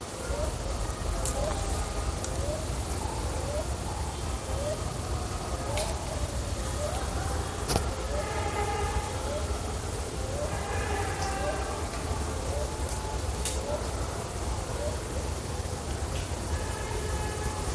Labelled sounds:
Brown Hawk-Owl (Ninox scutulata)
- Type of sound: call
- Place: Dehradun, Dehradun, Uttarakhand, India
- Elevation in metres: 600
- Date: 2016-04-14 19:30
- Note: Bid calling from afar, recorded using smart phone